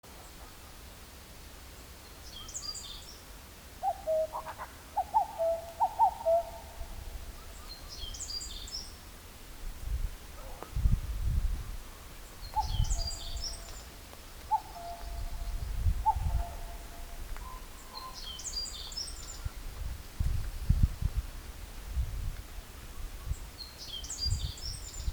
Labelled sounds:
Black-faced Bunting (Emberiza spodocephala)
- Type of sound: alarm call, call, song
- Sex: male
- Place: Khasanskiy rayon, Primorskiy kray, Russian Federation
- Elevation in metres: 130
- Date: 2015-05-27 08:30